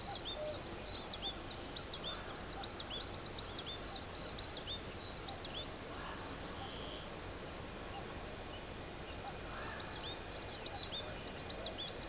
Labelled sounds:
Common Chiffchaff (Phylloscopus collybita)